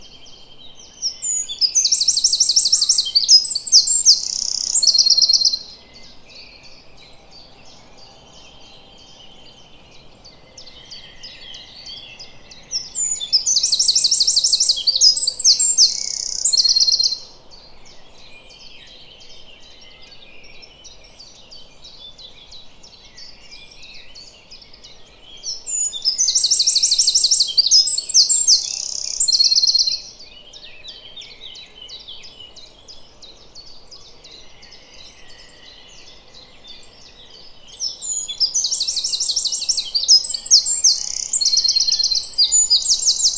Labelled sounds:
Eurasian Wren (Troglodytes troglodytes)
- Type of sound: song
- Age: adult
- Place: Arrondissement de Poitiers (near Poitiers), Vienne, Nouvelle-Aquitaine, France
- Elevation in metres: 90
- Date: 2020-03-28 06:30